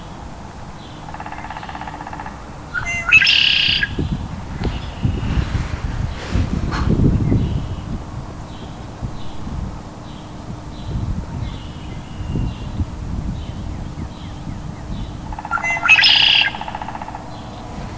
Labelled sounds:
Red-winged Blackbird (Agelaius phoeniceus)
- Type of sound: song
- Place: Michigan, Pte. Mouillee SGA, United States
- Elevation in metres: 175
- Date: 2007-03-06